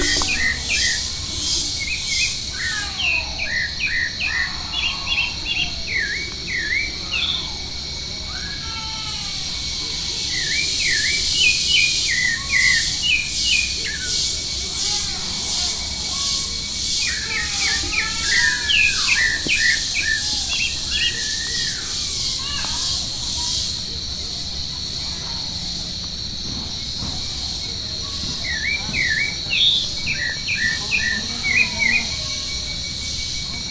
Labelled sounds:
Pale-breasted Thrush (Turdus leucomelas)
- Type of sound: song
- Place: Guaduas, Cundinamarca, Colombia
- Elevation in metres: 950
- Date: 2017-02-10 18:00
- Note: a pair was detected singing from a hidden branch at forest edge. Some sexual postures were noted, with slight movements from male. The cut was amplified. Recording distance was 6 meters